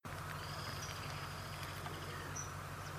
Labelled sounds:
Guira Cuckoo (Guira guira)
- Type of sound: call
- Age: adult
- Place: Fazenda São Miguel, Itajá, Goiás, Brazil
- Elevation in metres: 550
- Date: 2024-01-18 12:03
- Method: in the hand